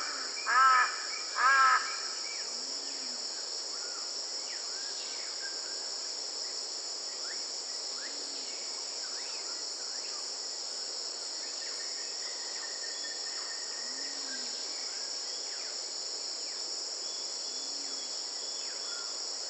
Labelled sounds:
Large-billed Crow (Corvus macrorhynchos)
- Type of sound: call